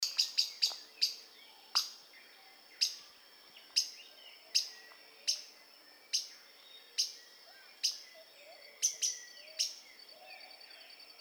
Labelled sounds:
Rufous-breasted Leaftosser (Sclerurus scansor)
- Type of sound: alarm call
- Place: Estação Ecológica de Bananal, Bananal, São Paulo, Brazil
- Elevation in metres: 1400
- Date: 2015-01-01 10:11